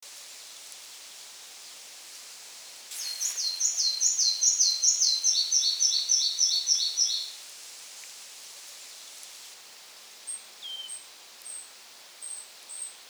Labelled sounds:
Red-breasted Flycatcher (Ficedula parva)
- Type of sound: song
- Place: Szczecin, Województwo zachodniopomorskie, Poland
- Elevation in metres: 80
- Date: 2018-06-06 10:30